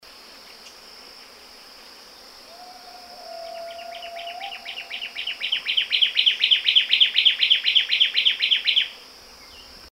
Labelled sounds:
Bangwa Forest Warbler (Bradypterus bangwaensis)
- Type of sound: song
- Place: Mount Oku, Bamenda Highlands, Cameroon
- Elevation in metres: 2250
- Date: 2012-04-05